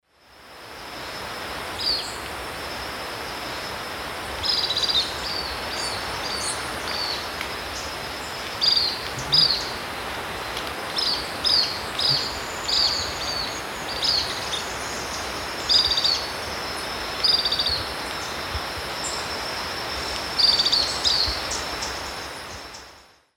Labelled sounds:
Lemon-browed Flycatcher (Conopias cinchoneti)
- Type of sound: call, calls
- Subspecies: cinchoneti
- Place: Zamora-Chinchipe: Río Bombuscaro, Ecuador
- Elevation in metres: 1000